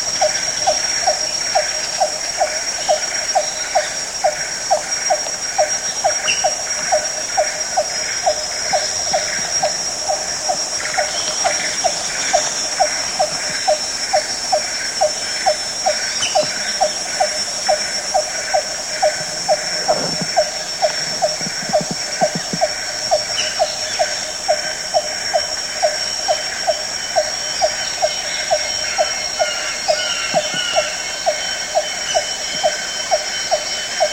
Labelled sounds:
Checker-throated Woodpecker (Chrysophlegma mentale)
- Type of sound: song